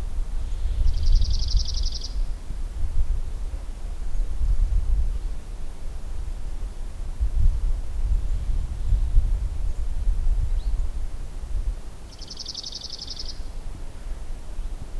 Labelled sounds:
Cirl Bunting (Emberiza cirlus)
- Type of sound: song